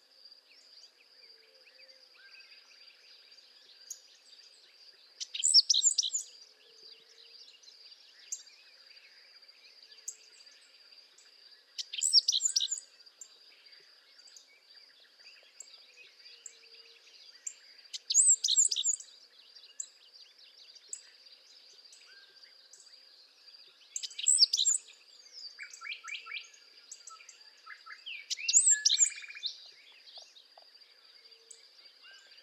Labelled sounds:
Five-striped Sparrow (Amphispizopsis quinquestriata)
- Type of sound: song